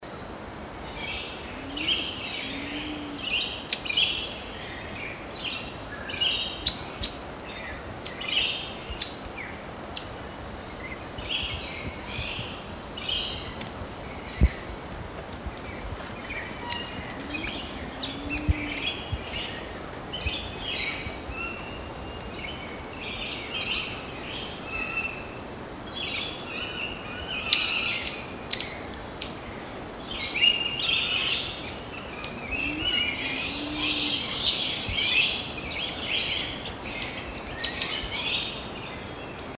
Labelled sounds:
Makira Fantail (Rhipidura tenebrosa)
- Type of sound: call
- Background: Geoffroyus heteroclitus? (calls), Lorius chlorocercus? (calls), Ducula rubricera? (song)
- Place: lower Baranaigasi Ridge, Makira, Solomon Islands
- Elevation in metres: 400
- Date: 2006-12-09 06:35
- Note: Tape ref. B 197-203